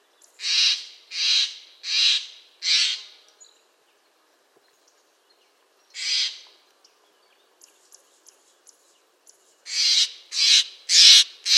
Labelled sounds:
Steller's Jay (Cyanocitta stelleri)
- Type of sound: call